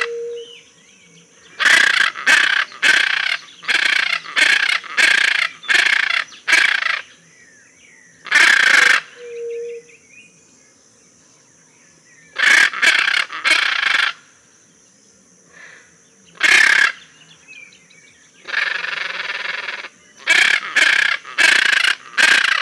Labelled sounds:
Hyacinth Macaw (Anodorhynchus hyacinthinus)
- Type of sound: call